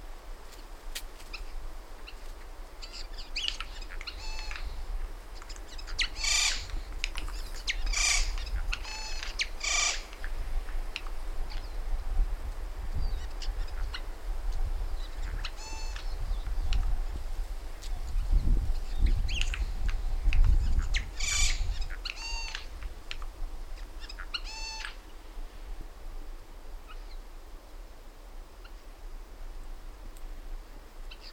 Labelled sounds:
Eurasian Jay (Garrulus glandarius)